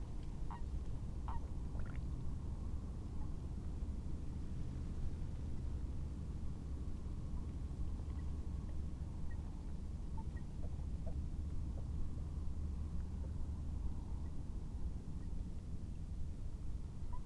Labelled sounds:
Common Toad (Bufo bufo)
- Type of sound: advertisement call